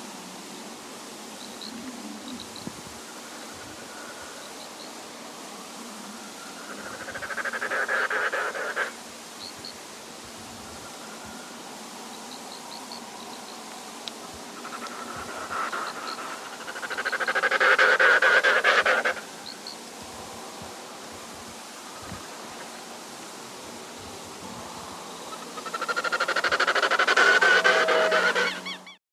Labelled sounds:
South American Snipe (Gallinago paraguaiae)
- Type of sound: song